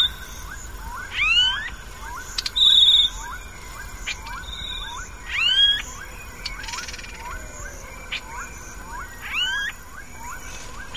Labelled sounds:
Variable Oriole (Icterus pyrrhopterus)
- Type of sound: song
- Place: Guus Knijnenburg's Farm, Santa Cruz, Bolivia
- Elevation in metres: 275
- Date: 1994-02-13 19:00
- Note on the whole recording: Two birds, with possibly only one bird singing. Note the imitations of Smooth-billed Ani Crotophaga ani! At dusk